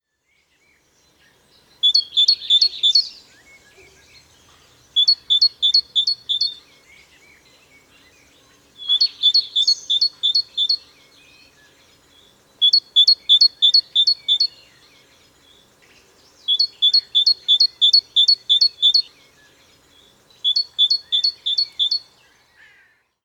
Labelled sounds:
Great Tit (Parus major)
- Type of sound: song
- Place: Italy Monte Solane, Valpolicella, Verona, Veneto, Italy
- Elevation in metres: 550
- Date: 2013-04-14 08:00